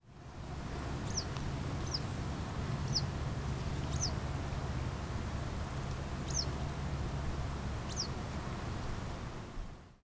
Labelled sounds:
Western Yellow Wagtail (Motacilla flava)
- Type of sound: flight call
- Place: Tychy Wygorzele Rymarska I (near Tychy), Tychy, śląskie, Poland
- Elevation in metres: 240
- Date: 2019-08-25 12:17
- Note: A small river among fields and meadows, ZOOM H1